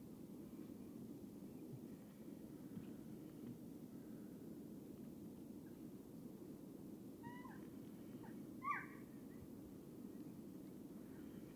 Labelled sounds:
Black Woodpecker (Dryocopus martius)